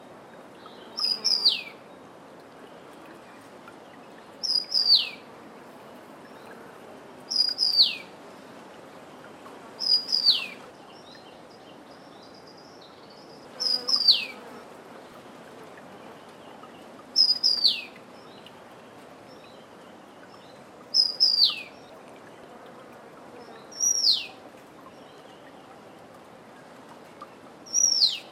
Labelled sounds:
Mountain Wagtail (Motacilla clara)
- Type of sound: song
- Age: adult
- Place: Ndlambe Local Municipality, Western District, Eastern Cape, South Africa
- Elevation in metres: 60
- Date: 2019-11-15 11:30
- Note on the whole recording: The bird starts off with a 2 note call, then one note and them does a 3 note call in between. The bird was calling from a log lying in the middle of a stream